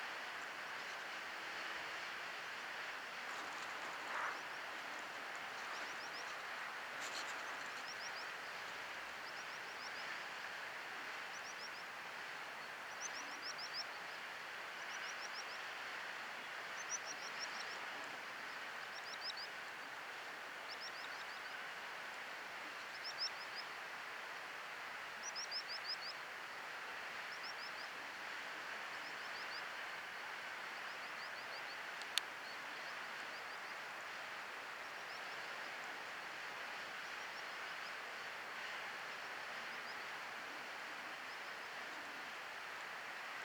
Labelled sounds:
Common Sandpiper (Actitis hypoleucos)
- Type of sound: nocturnal flight call
- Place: Cost ar Reun, Ouessant, Finistère, Bretagne, France
- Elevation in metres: 20
- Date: 2019-09-22 02:00